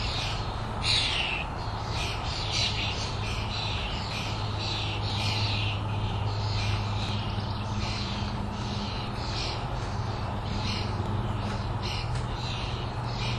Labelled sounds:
Common Starling (Sturnus vulgaris)
- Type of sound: call